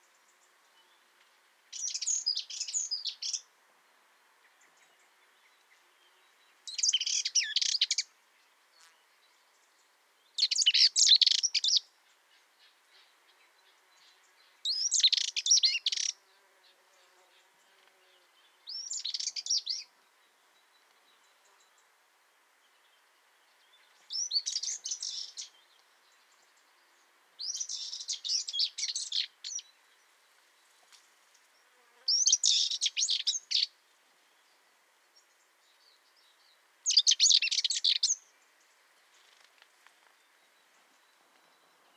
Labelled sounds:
Moltoni's Warbler (Curruca subalpina)
- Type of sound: song